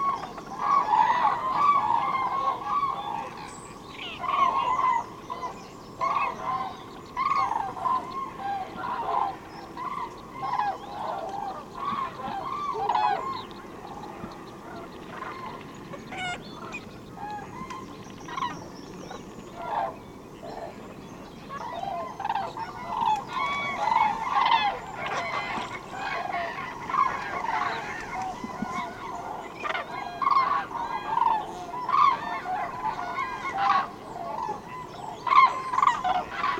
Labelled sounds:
Common Crane (Grus grus)
- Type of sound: call